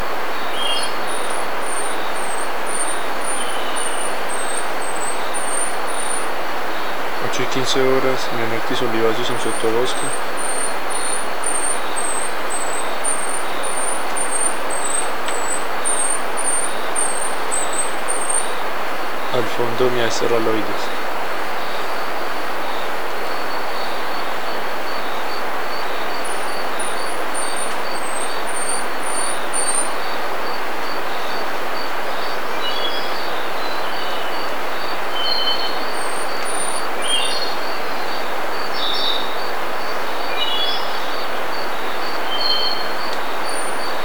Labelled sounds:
Olive-striped Flycatcher (Mionectes olivaceus)
- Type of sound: song
- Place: Parque Regional Barbas-Bremen, Filandia, Quindio. Sector Barbas, Colombia
- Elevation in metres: 1900
- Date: 2008-01-15 08:00